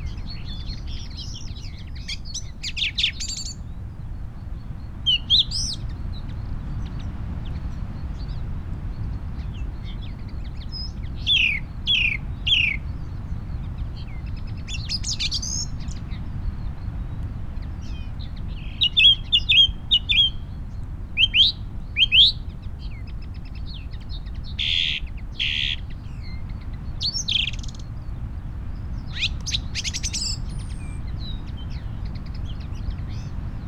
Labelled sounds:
Song Thrush (Turdus philomelos)
- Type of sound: song